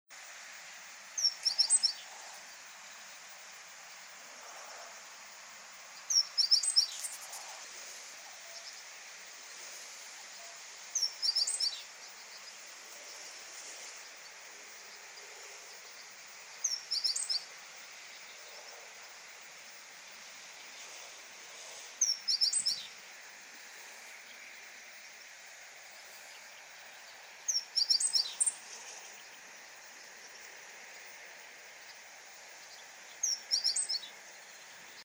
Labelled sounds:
Meadow Bunting (Emberiza cioides)
- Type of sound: song
- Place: 济南市, 山东省, China
- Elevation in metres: 140
- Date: 2023-06-01 08:30
- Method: in the hand